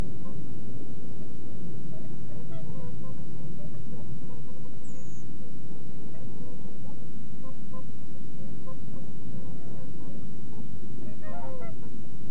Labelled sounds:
Redwing (Turdus iliacus)
- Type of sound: nocturnal flight call
- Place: Tacumshane, Wexford, County Wexford, Ireland
- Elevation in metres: 0
- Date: 2022-03-04 00:00